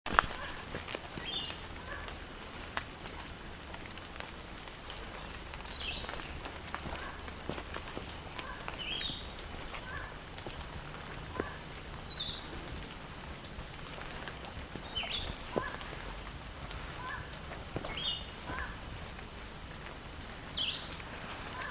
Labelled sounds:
Grey-hooded Bush Tanager (Cnemoscopus rubrirostris)
- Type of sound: song
- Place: Municipio El Calvario (Meta), Colombia
- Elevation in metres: 2100
- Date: 2012-03-03 09:05